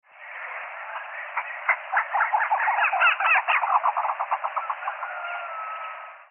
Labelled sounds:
Bare-faced Go-away-bird (Crinifer personatus)
- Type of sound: call
- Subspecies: leopoldi
- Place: Ruma National Park, Kenya
- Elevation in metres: 1220
- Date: 2014-11-06 18:00